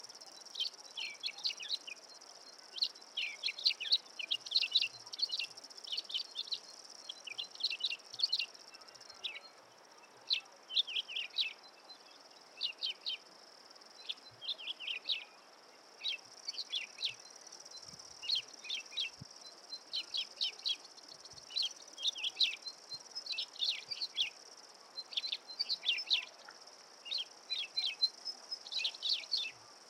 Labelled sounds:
Melodious Lark (Mirafra cheniana)
- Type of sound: flight call
- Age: adult
- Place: Emthanjeni Local Municipality, Bo-Karoo, Northern Cape, South Africa
- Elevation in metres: 1300
- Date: 2020-10-16 06:30
- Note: Bird seen displaying very high in the sky over dry Karoo grasslands in the early morning in spring